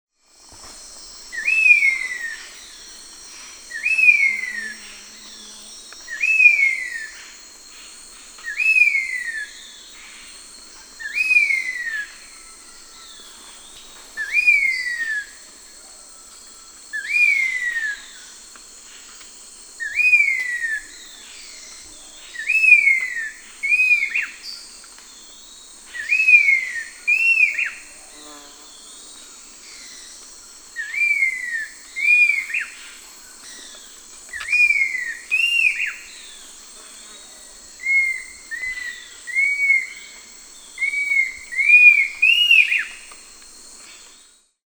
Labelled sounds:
Cinnamon Attila (Attila cinnamomeus)
- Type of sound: Song
- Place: Yasuní Research Station, Parque Nacional Yasuní, Orellana, Ecuador
- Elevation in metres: 280
- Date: 2011-01-09 8:15